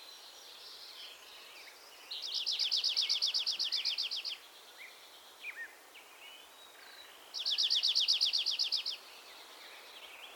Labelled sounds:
Dark-eyed Junco (Junco hyemalis)
- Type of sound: song